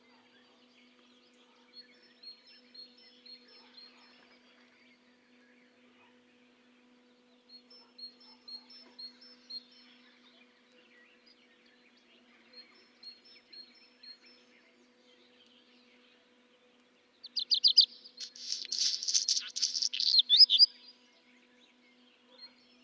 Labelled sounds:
Black Redstart (Phoenicurus ochruros)
- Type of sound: song